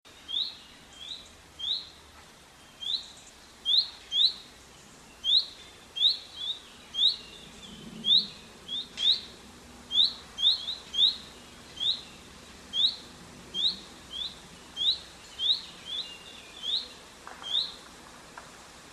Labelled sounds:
Common Chiffchaff (Phylloscopus collybita)
- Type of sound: call
- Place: Heiligenberg (Heidelberg), Karlsruhe, Baden-Württemberg, Germany
- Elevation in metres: 440
- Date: 2019-07-08 08:24